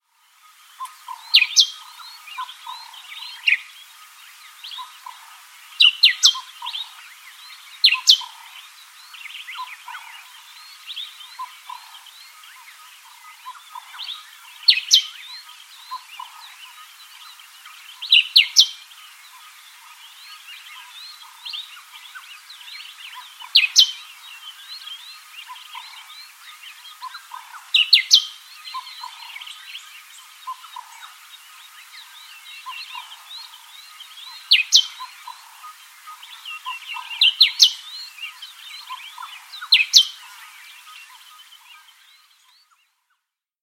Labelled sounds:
Grey Sunbird (Cyanomitra veroxii)
- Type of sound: call
- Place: Hunters Lodge, Alexandria, Eastern Cape, South Africa
- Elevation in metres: 60
- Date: 2016-11-09 08:49
- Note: I have heard this particular variation of the call more in summer than any other time of the year